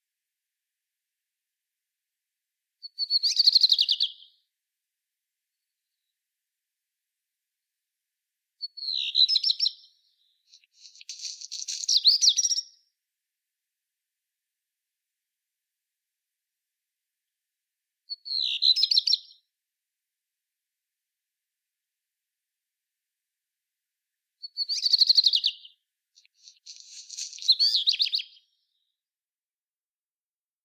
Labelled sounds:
Black Redstart (Phoenicurus ochruros)
- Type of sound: song